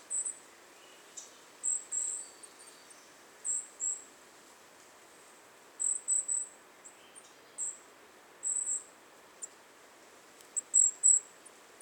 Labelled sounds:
Golden-crowned Kinglet (Regulus satrapa)
- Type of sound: call